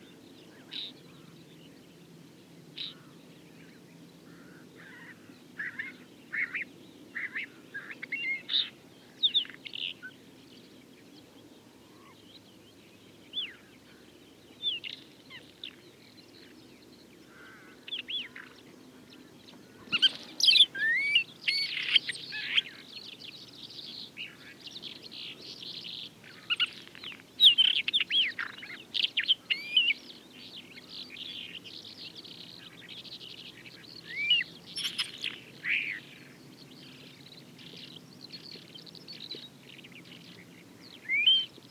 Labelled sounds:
Isabelline Wheatear (Oenanthe isabellina)
- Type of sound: song